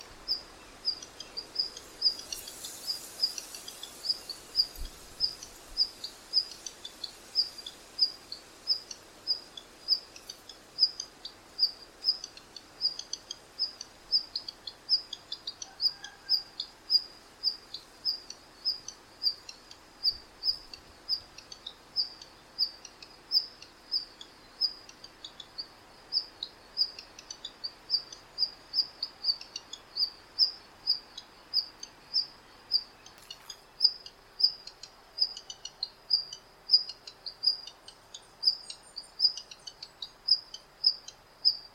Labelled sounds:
Black Redstart (Phoenicurus ochruros)
- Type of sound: call
- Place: Salvador de Briteiros, Guimarães, Braga, Portugal
- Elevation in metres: 140
- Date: 2023-05-14 17:56